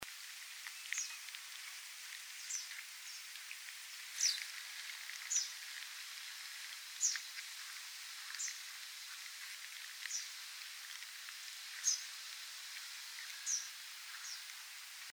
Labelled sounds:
Berthelot's Pipit (Anthus berthelotii)
- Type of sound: call
- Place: La Graciosa, Canarias, Spain
- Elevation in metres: 10
- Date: 2019-09-06 13:00